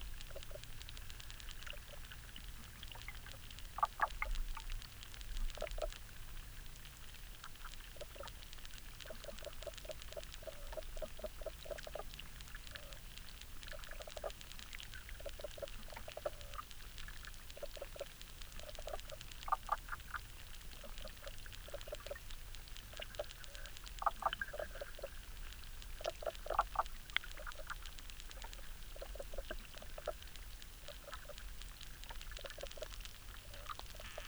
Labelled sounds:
Common Spadefoot (Pelobates fuscus)
- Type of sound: advertisement call